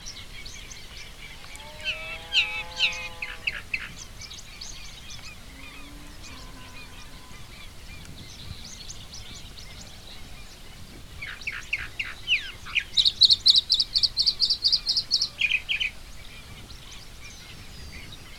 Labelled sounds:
Chalk-browed Mockingbird (Mimus saturninus)
- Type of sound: song
- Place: Mostardas area, Rio Grande do Sul, Brazil
- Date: 2005-08-03 07:00
- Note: ID certainty 90%. (Archiv. tape 379 side B track 15 seq. A)